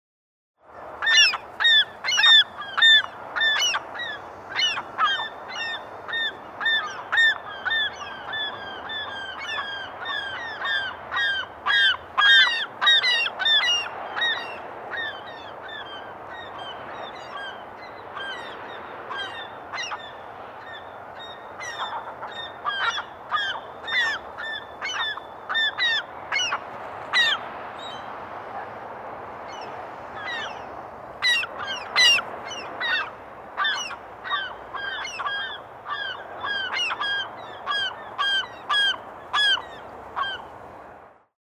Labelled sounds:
Western Gull (Larus occidentalis)
- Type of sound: flight call
- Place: Imperial Beach Pier, San Diego County, California, United States
- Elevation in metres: 0
- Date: 2012-12-12 07:10
- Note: several birds flying over pier